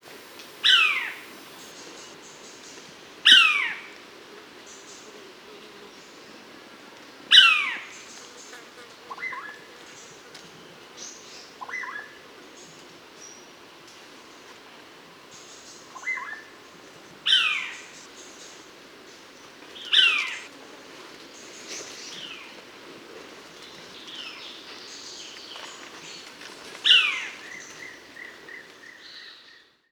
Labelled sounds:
Bar-bellied Pitta (Hydrornis elliotii)
- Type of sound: call, song
- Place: Cat Tien National Park, Cochinchina, Vietnam
- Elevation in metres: 70
- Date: 2013-01-02 11:05